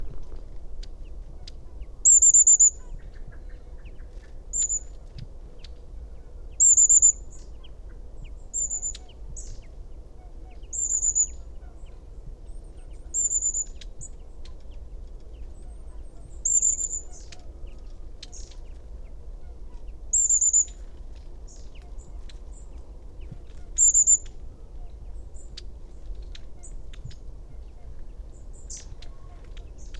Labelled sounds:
Long-tailed Tit (Aegithalos caudatus)
- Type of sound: call
- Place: Longford, Longford, County Longford, Ireland
- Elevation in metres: 50
- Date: 2021-11-23 11:00